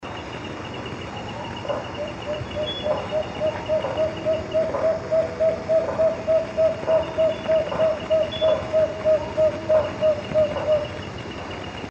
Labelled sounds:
Tawny-bellied Screech Owl (Megascops watsonii)
- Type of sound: song
- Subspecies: usta
- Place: Rio Tapajós, Apuí, Amazonas, Brazil
- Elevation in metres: 107
- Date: 2008-03-12 19:00